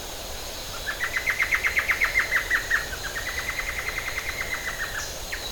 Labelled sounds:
Large-billed Antwren (Herpsilochmus longirostris)
- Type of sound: duet, song
- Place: Bridalveil Falls, Chapada dos Guimaraes NP, Mato Grosso, Brazil
- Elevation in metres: 590
- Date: 1993-11-20